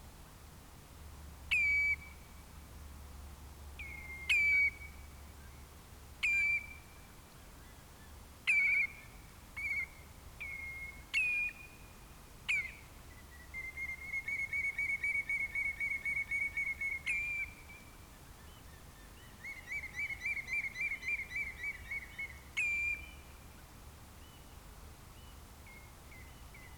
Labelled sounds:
Common Redshank (Tringa totanus)
- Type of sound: call